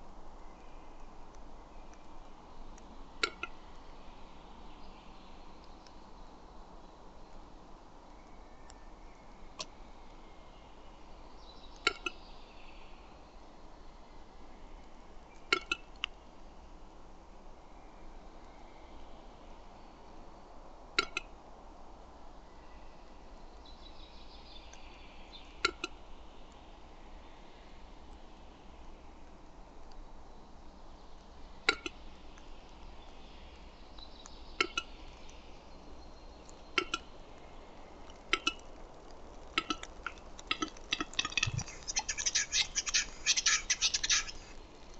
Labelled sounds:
Western Capercaillie (Tetrao urogallus)